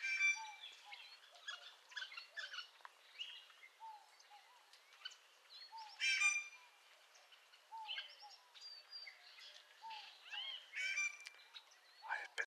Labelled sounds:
Mexican Cacique (Cassiculus melanicterus)